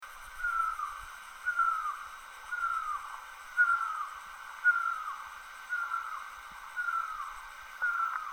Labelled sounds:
Great Barbet (Psilopogon virens)
- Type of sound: call
- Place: Chizami, Nagaland, India
- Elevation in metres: 1200
- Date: 2015-05-05 10:00